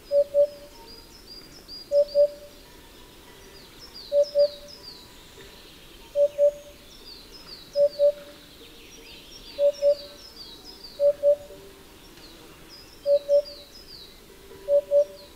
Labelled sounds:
Eurasian Hoopoe (Upupa epops)
- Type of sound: song